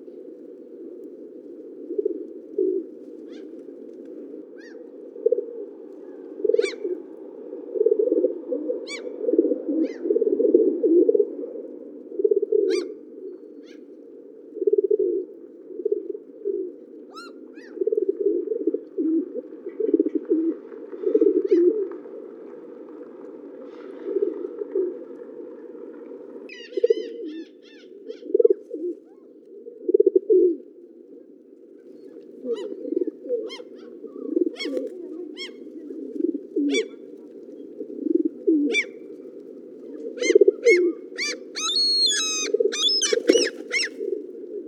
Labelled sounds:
Rock Dove (Columba livia)
- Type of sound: song